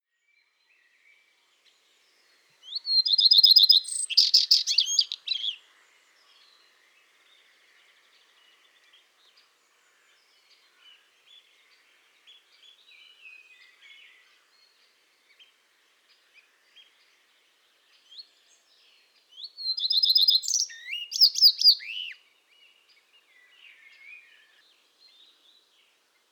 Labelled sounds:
Common Redstart (Phoenicurus phoenicurus)
- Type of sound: song
- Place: De Koog, Texel, North Holland, Netherlands
- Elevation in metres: 10
- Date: 2021-05-30 9:00